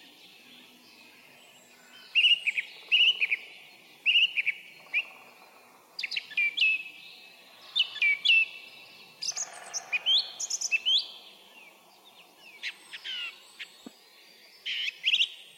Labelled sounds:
Song Thrush (Turdus philomelos)
- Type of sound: call